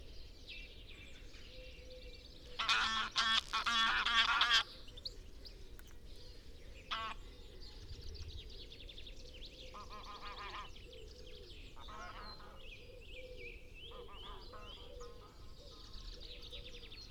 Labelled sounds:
Greylag Goose (Anser anser)
- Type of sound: flight call
- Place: Ryedale District (near Helperthorpe), North Yorkshire, England, United Kingdom
- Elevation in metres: 80
- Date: 2016-04-26 06:03
- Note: Greylag geese calls ... not filtered ... parabolic